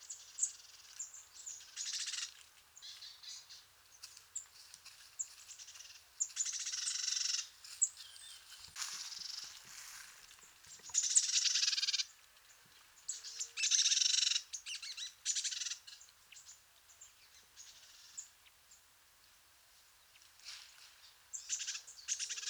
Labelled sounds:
Bridled Titmouse (Baeolophus wollweberi)
- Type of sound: call